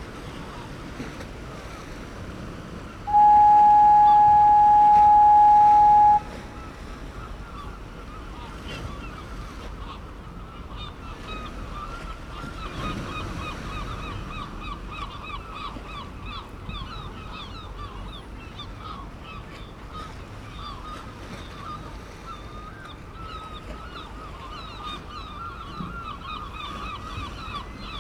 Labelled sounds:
European Herring Gull (Larus argentatus)